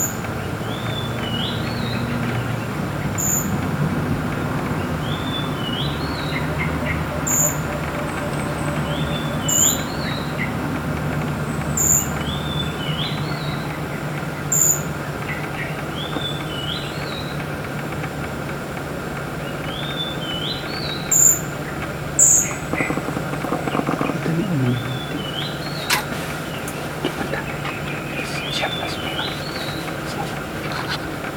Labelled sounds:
Philippine Dwarf Kingfisher (Ceyx melanurus)
- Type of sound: call